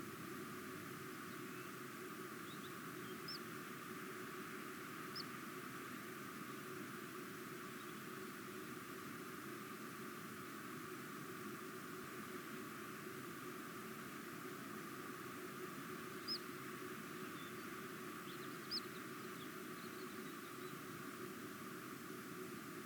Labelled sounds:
Eurasian Coot (Fulica atra)
- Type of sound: nocturnal flight call
- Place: Benicàssim, Castelló, Comunidad Valenciana, Spain
- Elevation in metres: 10
- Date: 2021-02-08 02:00
- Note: paserine like "Fiiip" heard four times, european robin singing in the background. Registered in regular nocmig recording